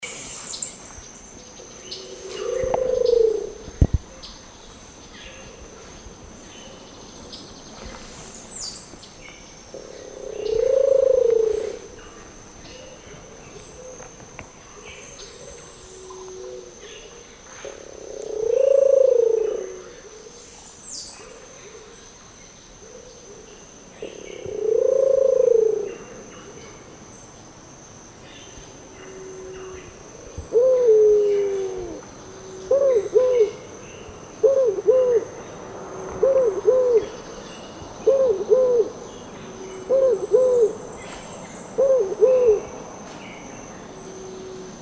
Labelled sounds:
Scaly-naped Pigeon (Patagioenas squamosa)
- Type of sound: call, song
- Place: Susua State Forest, Puerto Rico
- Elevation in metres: 265
- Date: 2009-04-01 18:30
- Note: Natural vocalization from the same bird as previous cut